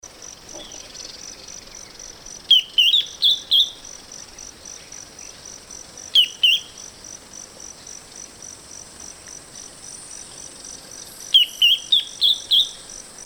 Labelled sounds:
Ferruginous Antbird (Drymophila ferruginea)
- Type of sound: song
- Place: Tapiraí, São Paulo, Brazil
- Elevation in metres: 950
- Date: 2009-12-29 07:40